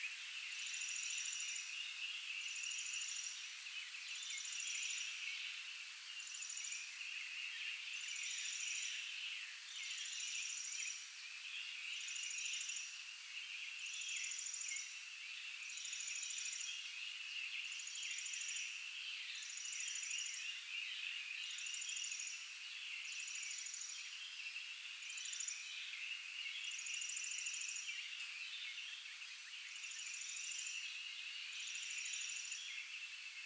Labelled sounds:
Chipping Sparrow (Spizella passerina)
- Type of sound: song
- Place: Hendrix Habitat - Fairview, Williamson County, Tennessee, United States
- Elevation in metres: 260
- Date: 2023-05-20 05:30